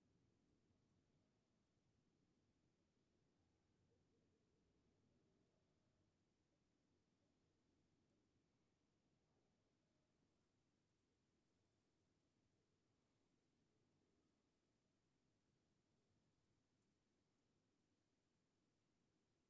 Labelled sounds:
Tosevsk's Plump Bush-cricket (Isophya tosevski)
- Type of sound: calling song